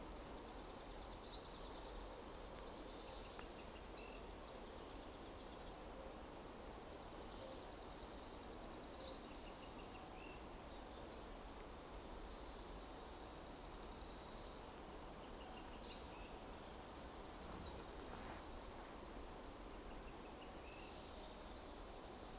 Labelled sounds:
Yellow-browed Warbler (Phylloscopus inornatus)
- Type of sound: song